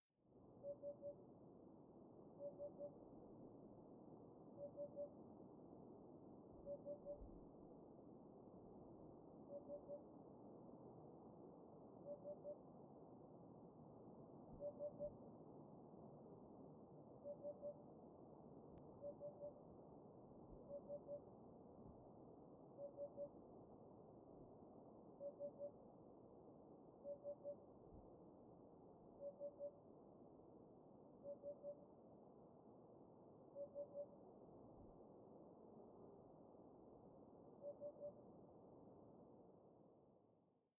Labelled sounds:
Eurasian Hoopoe (Upupa epops)
- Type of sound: song
- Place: Stendal (near Gollensdorf), Sachsen-Anhalt, Germany
- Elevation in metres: 20
- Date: 2016-05-07 08:30